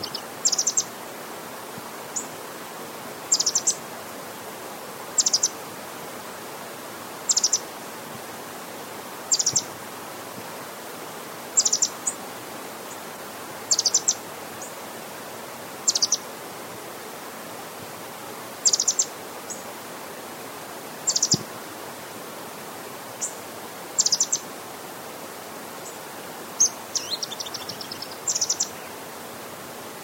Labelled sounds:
White-bellied Tyrannulet (Serpophaga munda)
- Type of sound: call